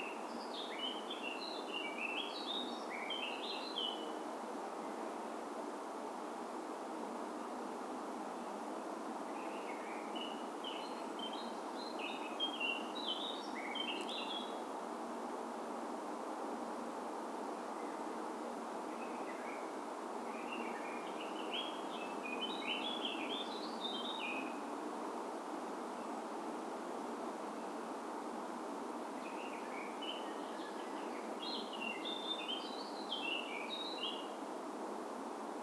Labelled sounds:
Eurasian Blackcap (Sylvia atricapilla)
- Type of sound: song